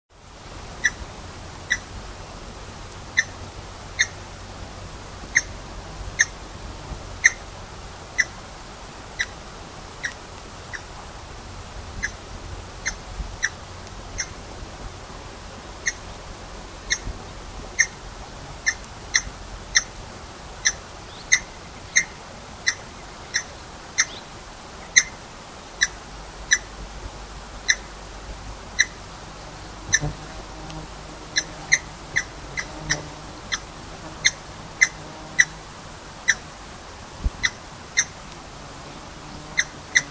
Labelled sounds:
Grey-headed Woodpecker (Picus canus)
- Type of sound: call
- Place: Martviloto, Strelcha, Pazardzhik Province, Bulgaria
- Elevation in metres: 480
- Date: 2015-08-04 20:13